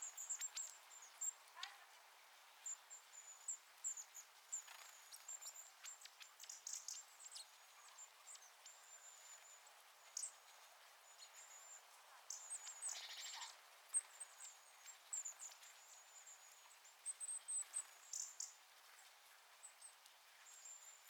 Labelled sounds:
Long-tailed Tit (Aegithalos caudatus)